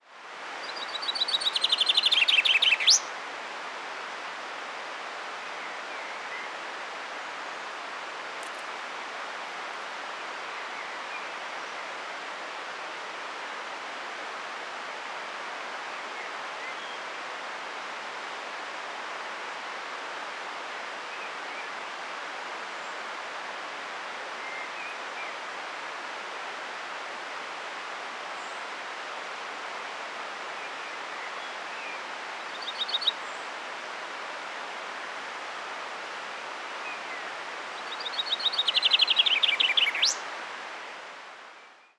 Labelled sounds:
Common Chaffinch (Fringilla coelebs)
- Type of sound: song
- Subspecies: maderensis
- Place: Nogueira, Parque Natural do Ribeiro Frio, Madeira, Portugal
- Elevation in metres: 460
- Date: 2016-04-29 11:10